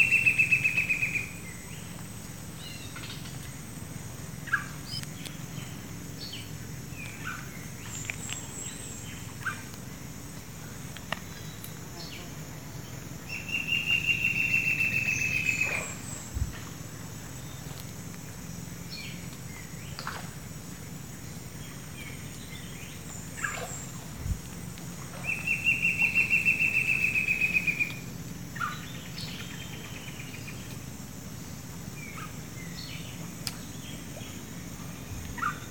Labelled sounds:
Black-tailed Antbird (Myrmoborus melanurus)
- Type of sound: song